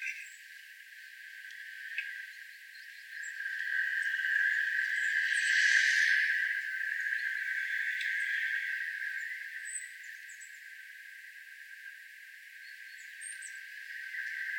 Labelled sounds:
Common Blackbird (Turdus merula)
- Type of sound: call